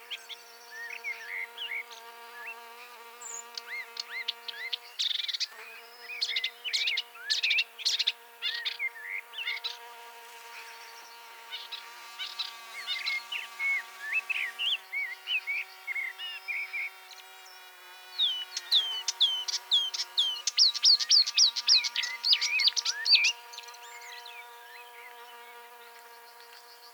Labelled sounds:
Marsh Warbler (Acrocephalus palustris)